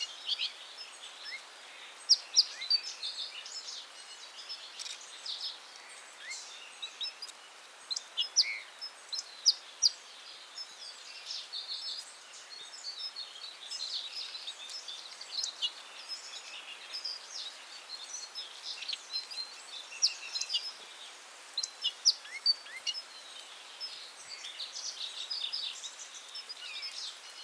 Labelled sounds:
Lawrence's Goldfinch (Spinus lawrencei)